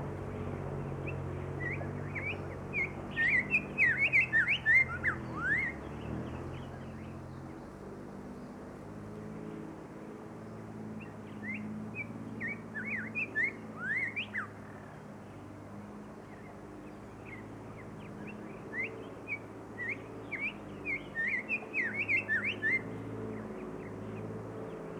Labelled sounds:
Crimson-collared Grosbeak (Rhodothraupis celaeno)
- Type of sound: territorial in response to playback